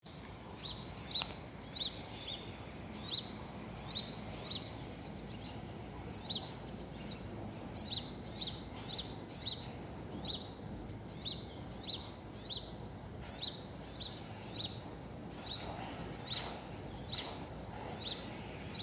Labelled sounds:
Olive-backed Sunbird (Cinnyris jugularis)
- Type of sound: song
- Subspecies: ornatus
- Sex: male
- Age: adult
- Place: Nanyang Technological University, Singapore
- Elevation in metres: 60
- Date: 2022-07-15 16:04
- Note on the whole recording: male singing from song post (top of spindly leafless tree branches); female in same tree, silent, perched nearby, slightly lower